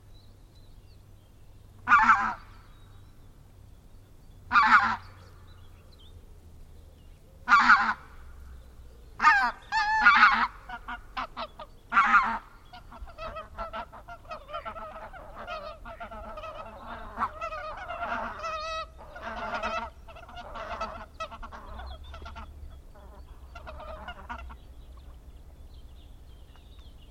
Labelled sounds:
Greater White-fronted Goose (Anser albifrons)
- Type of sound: call
- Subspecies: flavirostris
- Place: Porth Hellick Pool, St Mary's, Isles of Scilly, England, United Kingdom
- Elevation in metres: 2
- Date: 2013-03-20 12:16
- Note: Same 6 (2nd cal-y spring) as in XC124009, XC123892, XC123891, XC123890 & XC118578. They were very vocal today: in this recording, all 6 were bathing in close proximety to one of the bird hides. At c. 13 seconds the calls change - all 6 had their necks lowered, almost parallel to the waters surface and gave this 'chattering' call type. Porth Hellick Pool is a very noisy location and I had to filter out some aircraft noise emanating from the airfield nearby